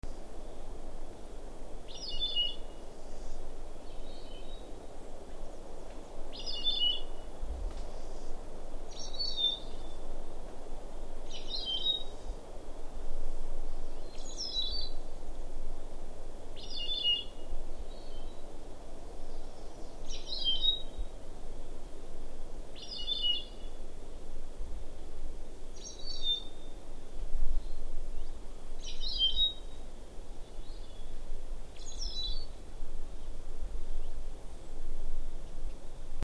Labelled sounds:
Russet Nightingale-Thrush (Catharus occidentalis)
- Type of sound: song
- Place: Above Ixtlan, km 140, Tuxtepec road, Oaxaca, Mexico
- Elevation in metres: 2400
- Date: 2007-05-29 18:00